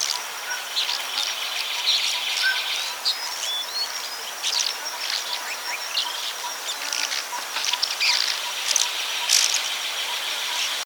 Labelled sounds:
Rock Martin (Ptyonoprogne fuligula)
- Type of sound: flight call